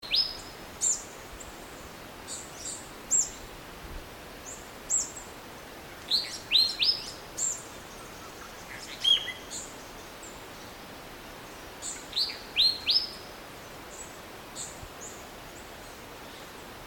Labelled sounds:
Golden-winged Cacique (Cacicus chrysopterus)
- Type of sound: call, song
- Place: São Bento do Sul, Santa Catarina, Brazil
- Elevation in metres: 340
- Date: 2020-04-18 09:15
- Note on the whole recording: APA RIO VERMELHO HUMBOLDT